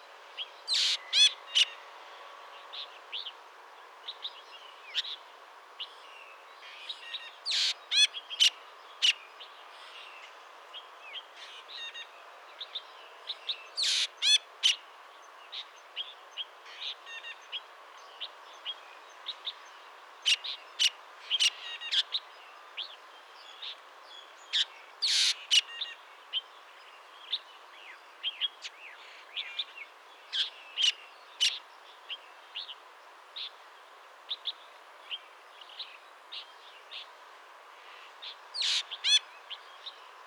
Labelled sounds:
Black Drongo (Dicrurus macrocercus)
- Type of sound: call